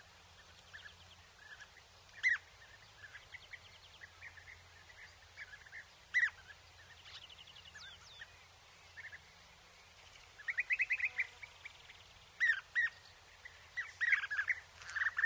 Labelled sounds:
European Bee-eater (Merops apiaster)